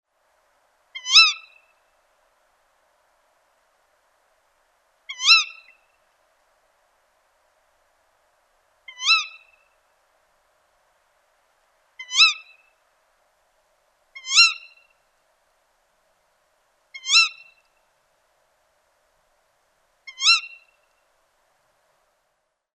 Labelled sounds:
Tawny Owl (Strix aluco)
- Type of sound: begging call
- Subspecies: aluco
- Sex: female
- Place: Gmina Bircza (near Bircza), przemyski, Województwo podkarpackie, Poland
- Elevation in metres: 280
- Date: 2017-03-11 19:10